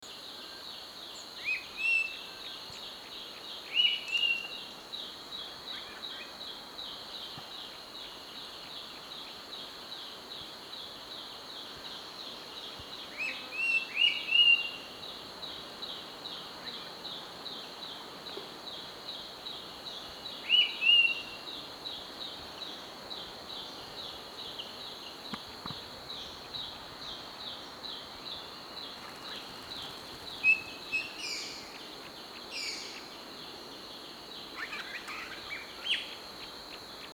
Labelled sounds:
Waller's Starling (Onychognathus walleri)
- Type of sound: call
- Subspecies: elgonensis
- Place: Kericho Tea Estates, Kenya
- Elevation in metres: 2000
- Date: 2020-03-10 10:50